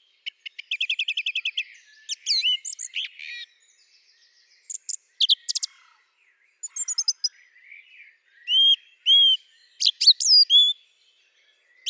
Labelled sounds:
Song Thrush (Turdus philomelos)
- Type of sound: song